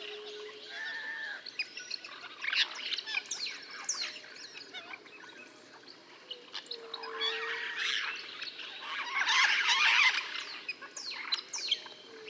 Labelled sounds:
White-fronted Amazon (Amazona albifrons)
- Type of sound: call